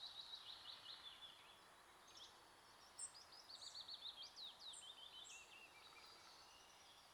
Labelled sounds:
Lesser Spotted Woodpecker (Dryobates minor)
- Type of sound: drumming
- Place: Hov, Uppsala, Uppsala län, Sweden
- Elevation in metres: 30
- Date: 2018-05-08 09:30